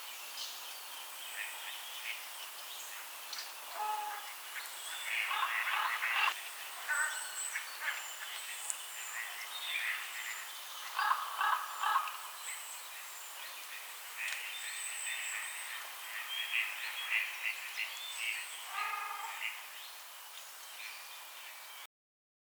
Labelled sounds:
Northern Raven (Corvus corax)